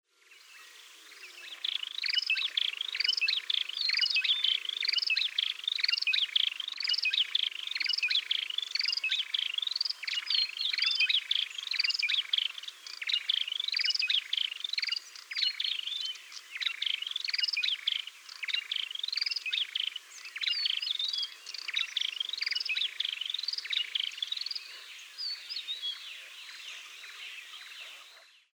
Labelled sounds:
Hunter's Cisticola (Cisticola hunteri)
- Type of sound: duet, song
- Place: Ngorongoro Conservation Area (crater rim), Arusha, Tanzania
- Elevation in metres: 2200
- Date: 2011-11-14 06:56
- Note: Male and female performing a duet in small bushes. Habitat: grassland and open woodland